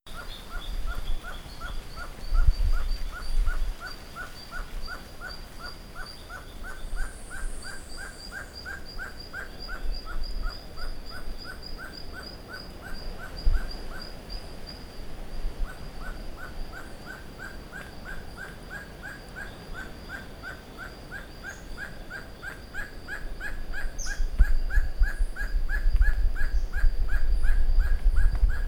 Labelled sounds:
Blue-throated Toucanet (Aulacorhynchus caeruleogularis)
- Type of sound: song
- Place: Cerro Chucanti, Darien Province, Panama
- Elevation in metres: 900
- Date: 2018-03-30 16:33